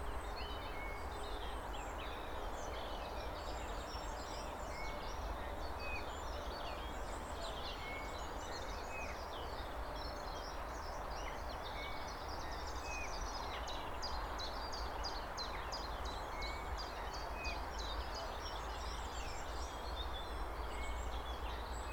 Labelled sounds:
Eurasian Bullfinch (Pyrrhula pyrrhula)
- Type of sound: song